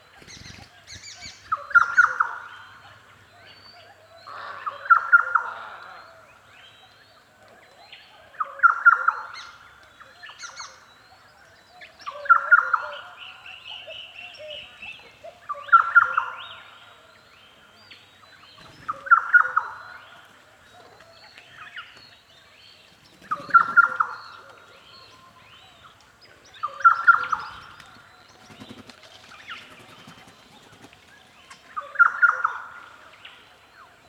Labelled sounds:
Green Oriole (Oriolus flavocinctus)
- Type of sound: song